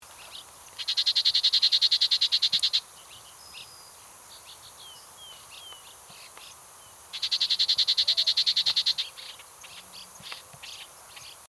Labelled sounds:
Black-tailed Gnatcatcher (Polioptila melanura)
- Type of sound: song
- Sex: male
- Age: adult, juvenile
- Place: Laguna Division Conservation Area, Yuma County, Arizona, United States
- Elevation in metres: 50
- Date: 2023-05-27 08:00
- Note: About 3m away in mix of tamarisk and mesquite